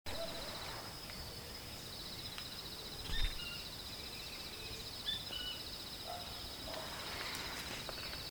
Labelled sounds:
Stripe-breasted Spinetail (Synallaxis cinnamomea)
- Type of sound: song
- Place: La Vega, Vereda La Libertad (Cundinamarca-Colombia), Colombia
- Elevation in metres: 1600
- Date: 2011-12-31 08:00